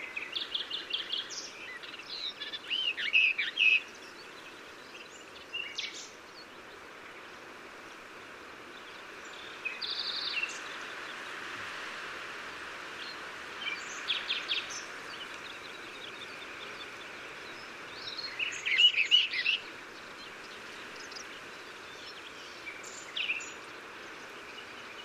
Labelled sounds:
Western Orphean Warbler (Curruca hortensis)
- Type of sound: song